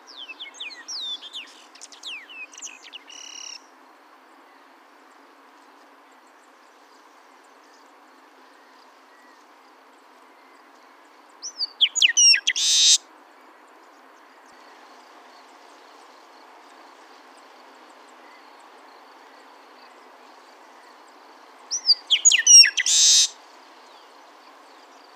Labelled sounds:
Peruvian Meadowlark (Leistes bellicosus)
- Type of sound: song